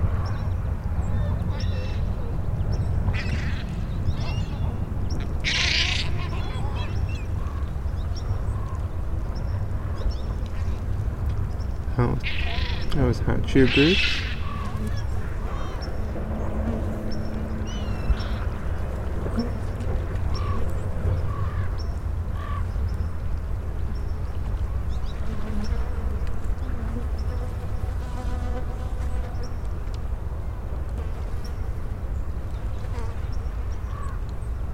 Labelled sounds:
California Gull (Larus californicus)
- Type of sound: call